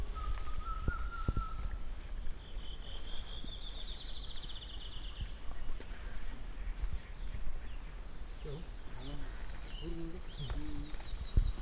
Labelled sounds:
Forest Fody (Foudia omissa)
- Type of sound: song
- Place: Zahamena National Park, Moramanga District, Toamasina Province, Madagascar
- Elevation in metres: 950
- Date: 2018-10-16 11:33